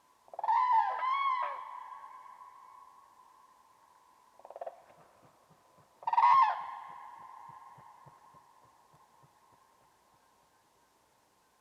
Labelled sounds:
Common Crane (Grus grus)
- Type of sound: call